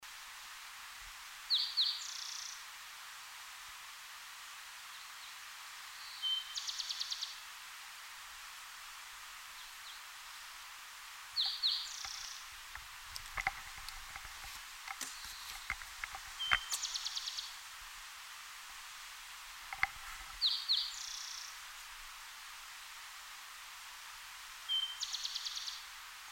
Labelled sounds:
Spotted Towhee (Pipilo maculatus)
- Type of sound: song
- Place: Bonita Canyon, Chiricahua NM, Arizona, United States
- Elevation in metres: 1600
- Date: 2016-08-15 05:30